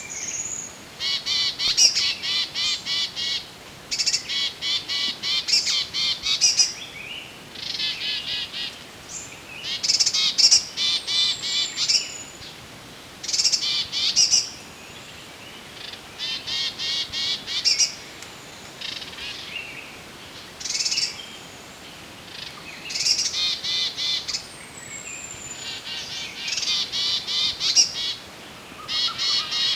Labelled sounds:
White-bellied Erpornis (Erpornis zantholeuca)
- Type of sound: call
- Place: Khao Yai National Park, Trail 6, Thailand
- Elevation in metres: 750
- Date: 1983-03-11 11:10
- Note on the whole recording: Three birds in middle storey of evergreen forest along Mo Singto trail